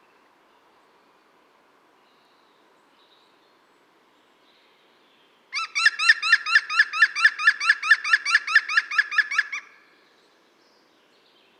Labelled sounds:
European Green Woodpecker (Picus viridis)
- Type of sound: song